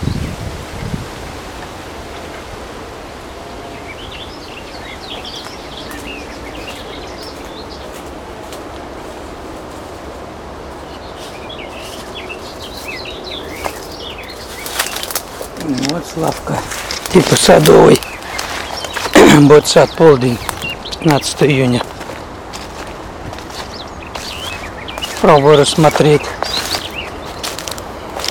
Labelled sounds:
Garden Warbler (Sylvia borin)
- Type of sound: song